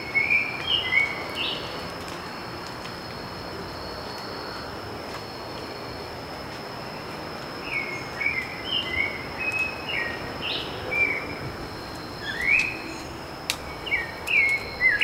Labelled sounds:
Clay-colored Thrush (Turdus grayi)